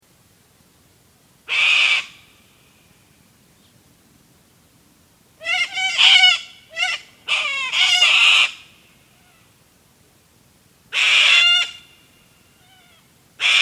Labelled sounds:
Little Corella (Cacatua sanguinea)
- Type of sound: call
- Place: Pannawonica, Western Australia, Australia
- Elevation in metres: 180
- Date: 2012-09-17 08:30